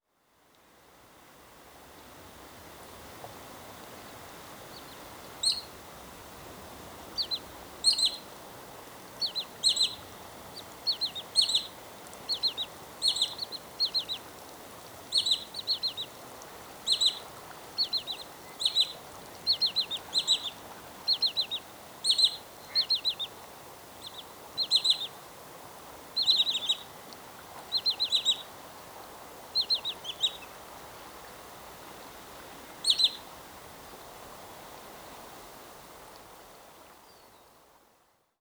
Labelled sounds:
Wood Sandpiper (Tringa glareola)
- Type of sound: call, flight call
- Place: Robertsfors Ö, Robertsfors Municipality, Västerbottens län, Sweden
- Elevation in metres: 0
- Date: 2023-07-29 19:30